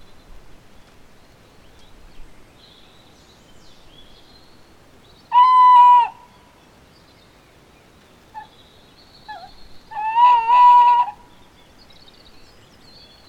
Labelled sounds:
Tawny Owl (Strix aluco)
- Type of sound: song